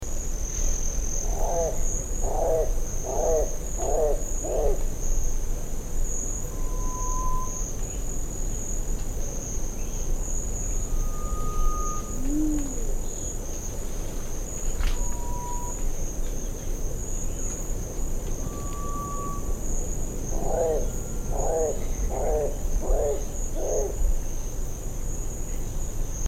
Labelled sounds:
Micronesian Imperial Pigeon (Ducula oceanica)
- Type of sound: call, song
- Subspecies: monacha
- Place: Ngarmeduu Bay Conservation Area, Koror, Palau
- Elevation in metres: 10